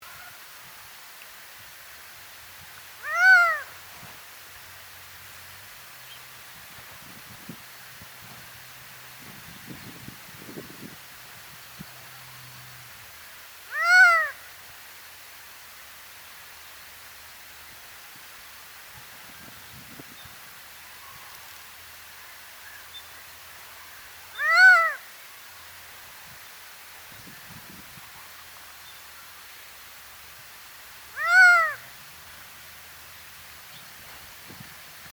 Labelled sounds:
Gambel's Quail (Callipepla gambelii)
- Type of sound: song
- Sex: male
- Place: Warm Springs Natural Area, Clark County, Nevada, United States
- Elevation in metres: 550
- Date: 2019-04-27 10:30
- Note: about 20ft away in quail bush